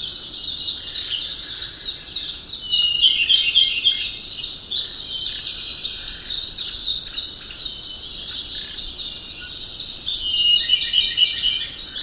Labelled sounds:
Ryukyu Robin (Larvivora komadori)